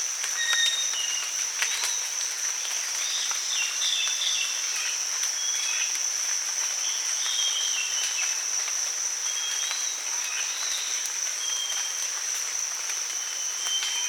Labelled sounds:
Tschudi's Woodcreeper (Xiphorhynchus chunchotambo)
- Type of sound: call